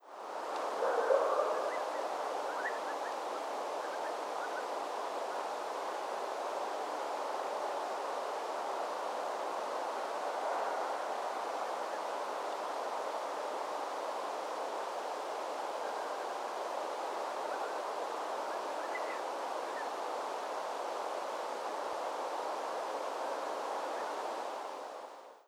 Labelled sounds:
Eurasian Curlew (Numenius arquata)
- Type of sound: nocturnal flight call
- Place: Tartu, Tartu City, Tartu maakond, Estonia
- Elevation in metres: 70
- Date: 2022-04-13 21:30